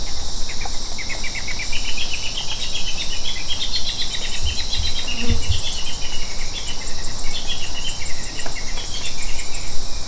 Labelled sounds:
Woodford's Rail (Hypotaenidia woodfordi)
- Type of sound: song
- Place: Haodaikirio Homestay, Letei, Kwaimela - Radefasu, Malaita Province, Solomon Islands
- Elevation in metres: 380
- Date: 2023-08-04 11:30
- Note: Malaitan taxon